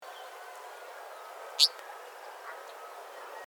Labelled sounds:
Eastern Meadowlark (Sturnella magna)
- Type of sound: call
- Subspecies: subulata
- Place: Volcan Lakes, Chiriqui Province, Panama
- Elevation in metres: 1100
- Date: 2009-03-21 15:00
- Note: 'bzzrt' call